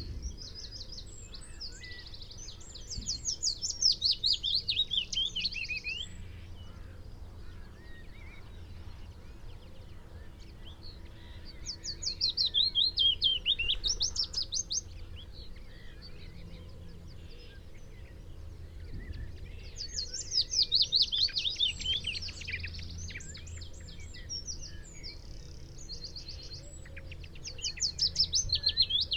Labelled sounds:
Willow Warbler (Phylloscopus trochilus)
- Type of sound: song